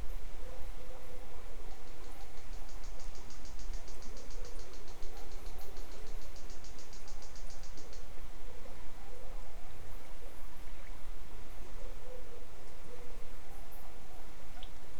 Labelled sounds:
Wren-like Rushbird (Phleocryptes melanops)